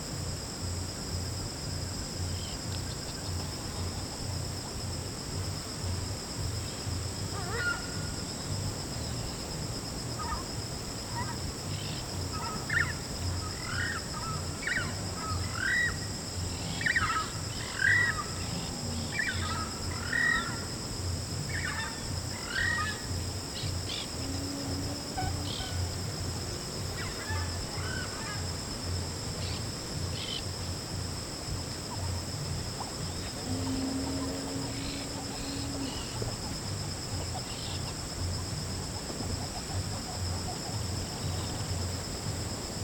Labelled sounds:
Southern Screamer (Chauna torquata)
- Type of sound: song
- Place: Carlos Pellegrini, Corrientes, Argentina
- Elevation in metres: 70
- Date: 2017-03-31 08:30